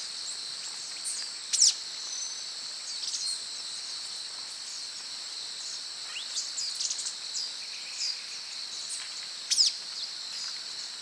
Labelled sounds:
McGregor's Cuckooshrike (Malindangia mcgregori)